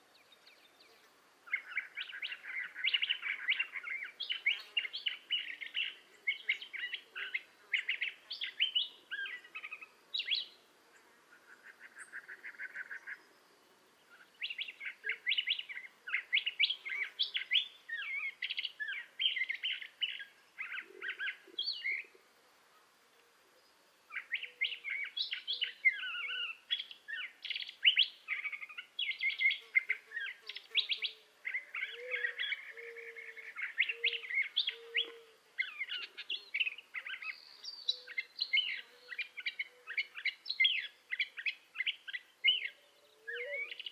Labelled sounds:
Curve-billed Thrasher (Toxostoma curvirostre)
- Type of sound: song